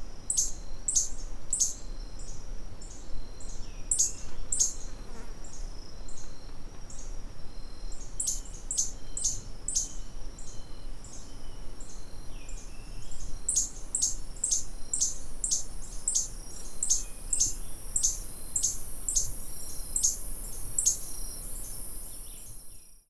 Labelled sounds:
Purple-crowned Plovercrest (Stephanoxis loddigesii)
- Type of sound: song